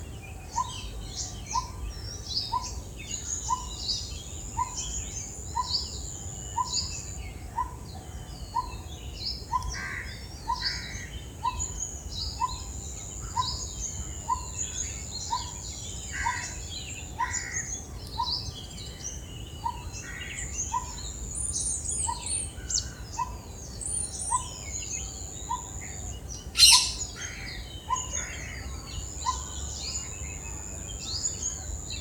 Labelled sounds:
Coppersmith Barbet (Psilopogon haemacephalus)
- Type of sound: call
- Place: IIT Madras, Chennai, Tamil Nadu, India
- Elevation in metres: 10
- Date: 2016-01-03 07:46